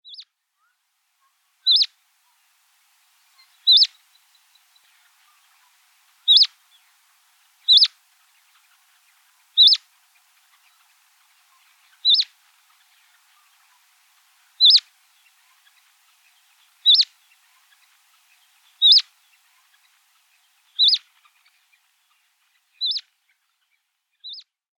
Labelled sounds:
Cape Sparrow (Passer melanurus)
- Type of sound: call
- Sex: male
- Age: adult
- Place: City of Matlosana (near Buffelsvallei), Southern DC, North West, South Africa
- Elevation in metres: 1400
- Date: 2021-09-01 09:00
- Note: Calling from telephone wire along gravel road